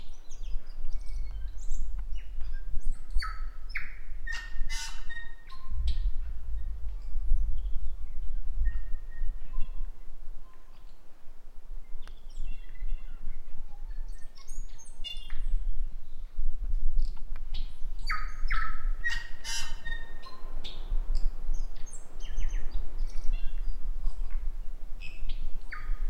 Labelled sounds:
Tui (Prosthemadera novaeseelandiae)
- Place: Ulva Island, New Zealand
- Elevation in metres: 20
- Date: 2011-11-11